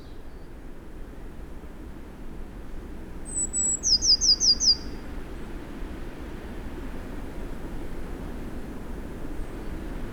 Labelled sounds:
Great Tit (Parus major)
- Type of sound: song